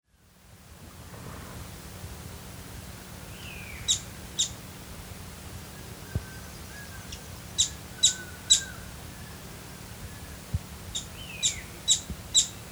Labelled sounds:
Streak-capped Treehunter (Thripadectes virgaticeps)
- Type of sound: song
- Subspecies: virgaticeps
- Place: Pichincha: Tandayapa ridge 3 km SSW Tandayapa, Ecuador
- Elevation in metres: 2250
- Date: 2002-02-24 09:02